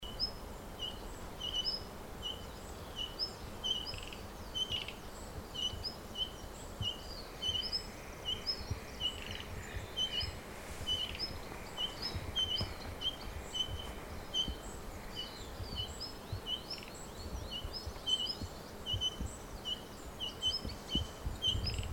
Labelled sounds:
Slaty-backed Flycatcher (Ficedula erithacus)
- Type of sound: call, duet, song
- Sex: female, male
- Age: adult
- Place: Guancen Mountains in Wuzhai, Xinzhou Shi, Shanxi Sheng, China
- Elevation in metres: 2300
- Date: 2021-07-11 07:00
- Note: 1 male and 1 female